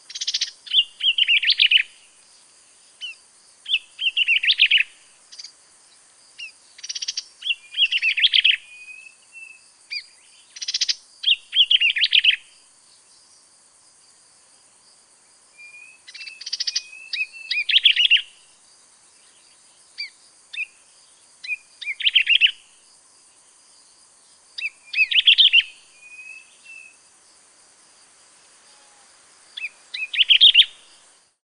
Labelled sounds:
Whistling Cisticola (Cisticola lateralis)